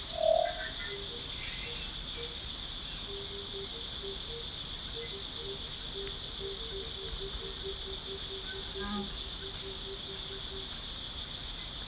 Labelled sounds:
Braun's Bushshrike (Laniarius brauni)
- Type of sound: call